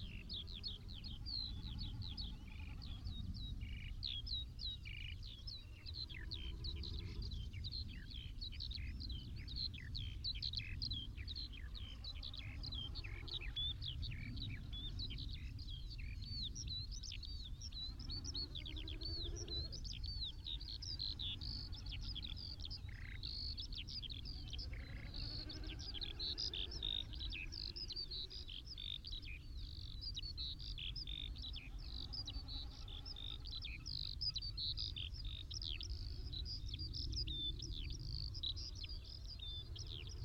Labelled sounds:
Common Snipe (Gallinago gallinago)